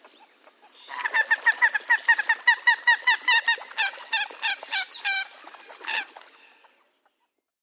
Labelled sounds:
Common Gallinule (Gallinula galeata)
- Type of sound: flight call
- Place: Reserva Ecológica de Guapi Açu (REGUA), RJ, Brazil
- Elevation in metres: 30
- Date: 2015-11-21 17:25
- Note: bird taking off